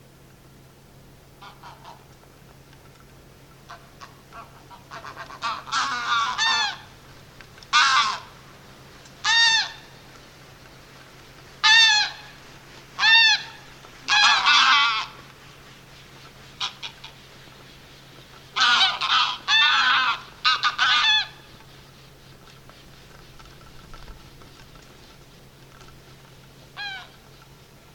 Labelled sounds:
Greylag Goose (Anser anser)
- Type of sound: nocturnal flight call
- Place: Arrondissement de Chinon (near Savigné-sur-Lathan), Indre-et-Loire, Centre-Val de Loire, France
- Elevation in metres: 90
- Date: 2023-11-18 02:53